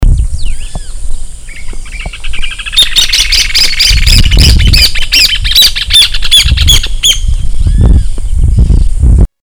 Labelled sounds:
Rufous Hornero (Furnarius rufus)
- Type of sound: song
- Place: North-east of La Para, Mar Chiquita, Córdoba, Argentina
- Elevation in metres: 80
- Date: 2004-12-19 08:00